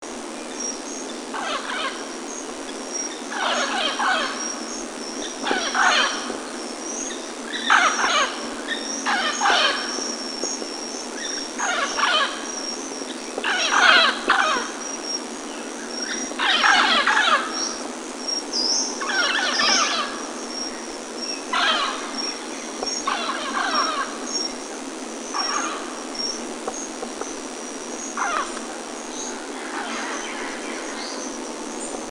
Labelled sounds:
Southern Mealy Amazon (Amazona farinosa)
- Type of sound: flight call
- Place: Mucuri, Bahia, Brazil
- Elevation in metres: 40
- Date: 2017-04-19 07:00
- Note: FCF2055 - Fonoteca Casa da Floresta